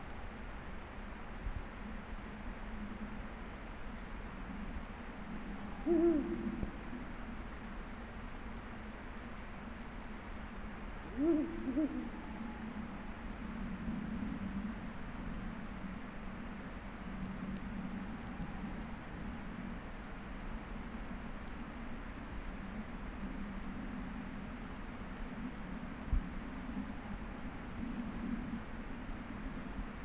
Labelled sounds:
Ural Owl (Strix uralensis)